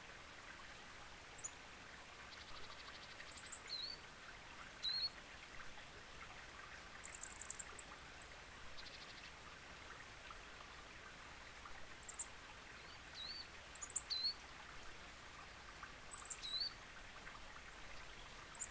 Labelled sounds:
Coal Tit (Periparus ater)
- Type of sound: call